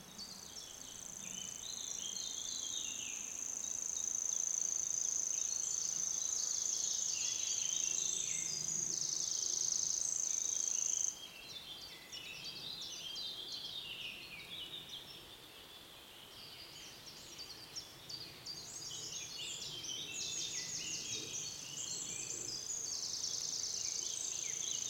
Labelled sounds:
Common Grasshopper Warbler (Locustella naevia)
- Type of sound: song